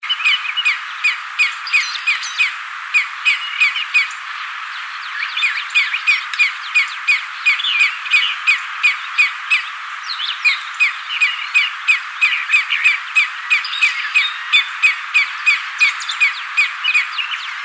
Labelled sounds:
Lesser Yellowlegs (Tringa flavipes)
- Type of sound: call
- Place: North Myrtle Beach, Horry, South Carolina, United States
- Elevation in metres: 0
- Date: 2013-04-13 08:30
- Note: In a swamp. Limicole with big yellow legs. Grater Yellowlegs ? (... or lesser Yellowlegs ?)